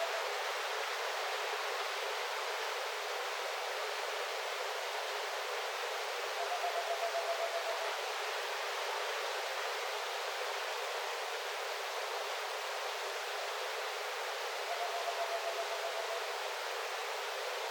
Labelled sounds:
White-throated Screech Owl (Megascops albogularis)
- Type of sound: song